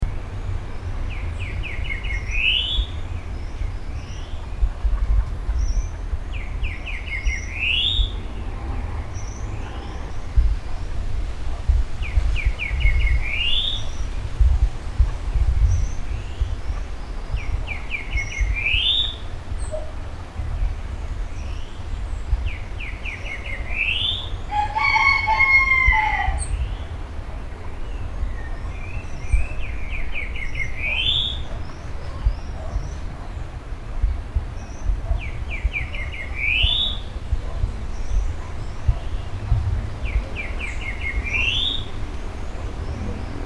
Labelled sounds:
Blue-grey Saltator (Saltator coerulescens)
- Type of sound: song
- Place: Cuiabá, Mato Grosso, Brazil
- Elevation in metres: 190
- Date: 2013-09-24 06:00